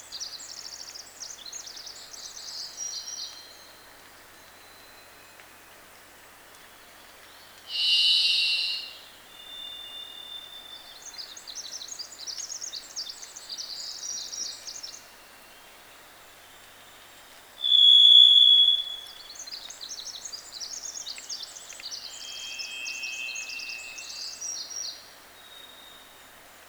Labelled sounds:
Varied Thrush (Ixoreus naevius)
- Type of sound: song